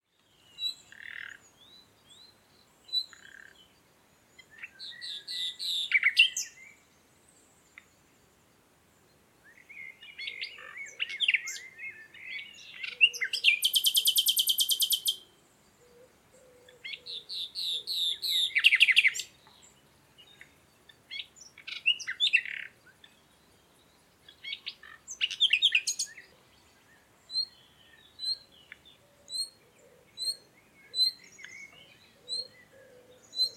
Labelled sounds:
Common Nightingale (Luscinia megarhynchos)
- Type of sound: alarm call, song
- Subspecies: megarhynchos
- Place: San Gimignano, Provincia di Siena, Toscana, Italy
- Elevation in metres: 240
- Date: 2019-06-21 07:30